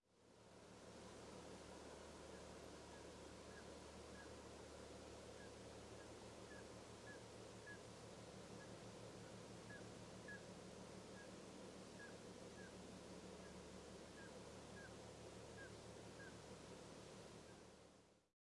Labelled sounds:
Common Scoter (Melanitta nigra)
- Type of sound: nocturnal flight call
- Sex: male
- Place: Landsort, Nynäshamn Municipality, Stockholms län, Sweden
- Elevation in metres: 10
- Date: 2022-04-27 23:00